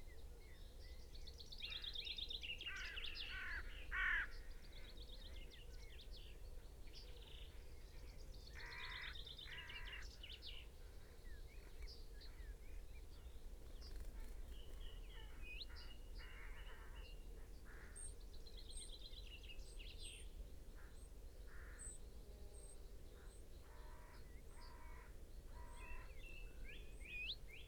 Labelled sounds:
Willow Warbler (Phylloscopus trochilus)